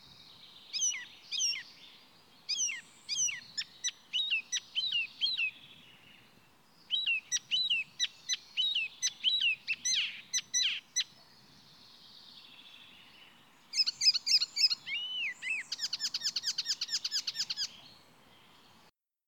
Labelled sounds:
Icterine Warbler (Hippolais icterina)
- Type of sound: song
- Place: Frostbrunnsdalen, Borlänge, Sweden
- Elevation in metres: 120
- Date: 2014-06-01 06:19